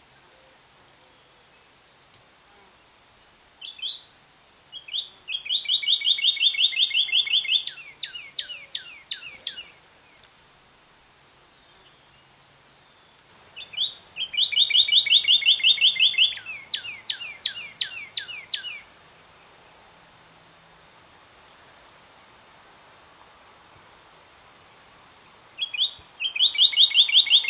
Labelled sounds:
Northern Cardinal (Cardinalis cardinalis)
- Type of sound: song